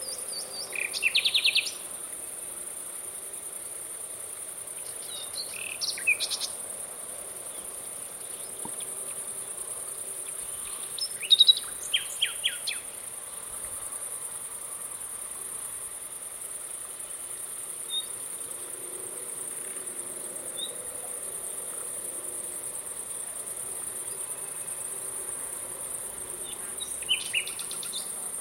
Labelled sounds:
Common Nightingale (Luscinia megarhynchos)
- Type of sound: song